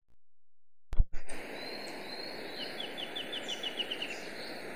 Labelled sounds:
Moustached Antwren (Myrmotherula ignota)
- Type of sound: song
- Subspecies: ignota
- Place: Pipeline road - begin, Panama
- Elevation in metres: 70
- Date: 2012-03-06 10:00